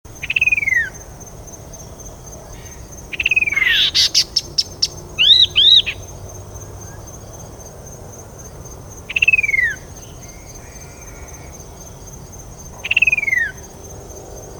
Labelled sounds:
Chestnut-capped Babbler (Timalia pileata)
- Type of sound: call, song
- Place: Mae Hia, Mueang Chiang Mai District, Chiang Mai, Thailand
- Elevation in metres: 340
- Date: 2019-01-15 17:30